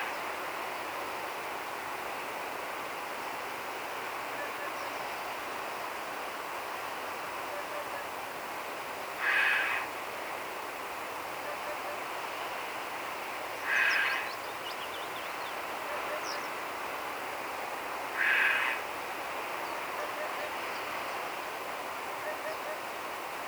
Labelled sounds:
Eurasian Hoopoe (Upupa epops)
- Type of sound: call
- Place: Arrondissement d'Arles (near Arles), Bouches-du-Rhone, Provence-Alpes-Côte d'Azur, France
- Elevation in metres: 0
- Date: 2022-04-08 06:00